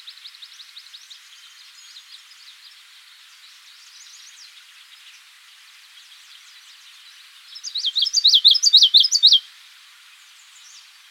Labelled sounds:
Common Yellowthroat (Geothlypis trichas)
- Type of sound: song